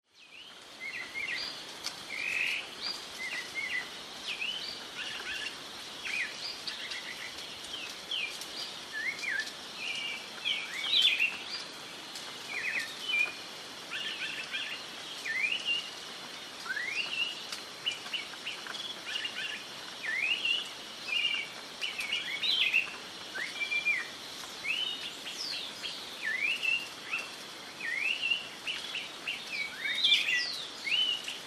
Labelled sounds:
Maranon Thrush (Turdus maranonicus)
- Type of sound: song
- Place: Palanda, Zamora Chinchipe, Ecuador
- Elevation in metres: 1300
- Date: 2016-02-23 06:30